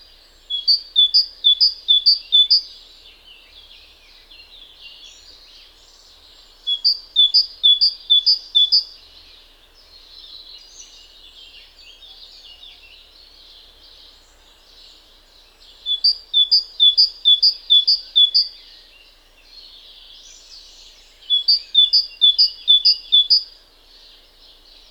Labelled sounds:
Great Tit (Parus major)
- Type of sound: song